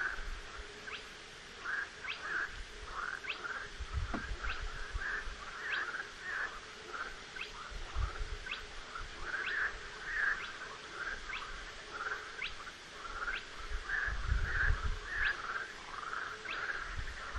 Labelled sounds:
Spotted Crake (Porzana porzana)
- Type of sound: song